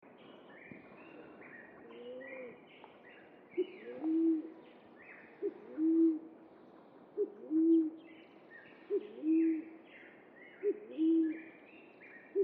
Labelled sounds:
Band-tailed Pigeon (Patagioenas fasciata)
- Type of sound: song
- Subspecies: fasciata
- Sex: male
- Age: adult
- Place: Barfoot Park, Chiricahua Mountains, Cochise County, Arizona, United States
- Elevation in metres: 2500
- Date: 2022-08-01 05:16
- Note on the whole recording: primary bird first song, secondary bird the second song 90 degrees off, and then back to the primary bird for two more songs; a third bird faintly audible in the background; based on wing sounds, the primary bird departed; not actually seen vocalizing, but multiple birds seen in the area, perching high in dead and live conifers